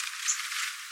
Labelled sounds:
Arctic Warbler (Phylloscopus borealis)
- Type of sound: call
- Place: Katwijk aan Zee, Katwijk, Zuid-Holland, Netherlands
- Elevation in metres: 10
- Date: 2020-09-30 12:35